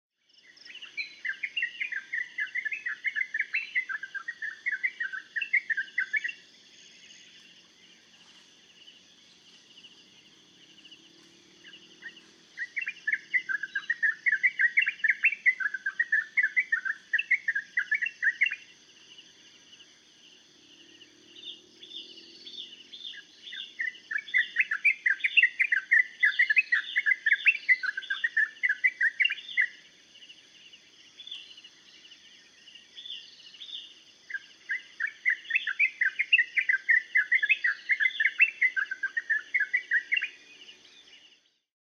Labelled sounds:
Yellow-vented Bulbul (Pycnonotus goiavier)
- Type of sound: song
- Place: Kuala Selangor, Selangor, Malaysia
- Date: 2014-06-09 07:30